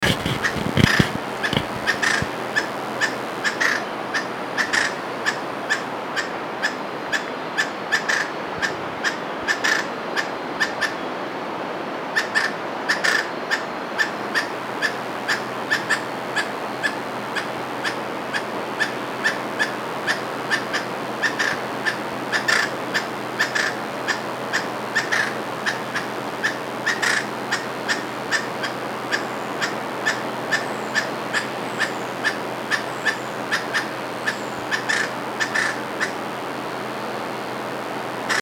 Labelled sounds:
Blue-banded Toucanet (Aulacorhynchus coeruleicinctis)
- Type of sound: song
- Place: Above Rocotal, Kosñipata Road, Cusco, Peru
- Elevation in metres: 2000
- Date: 2011-10-09